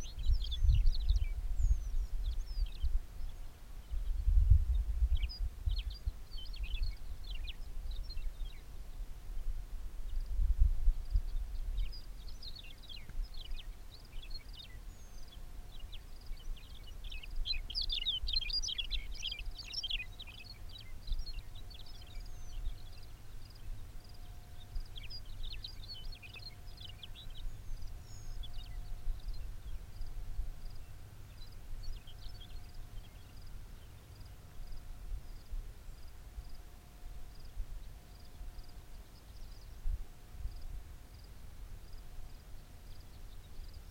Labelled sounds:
Thick-billed Longspur (Rhynchophanes mccownii)
- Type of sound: song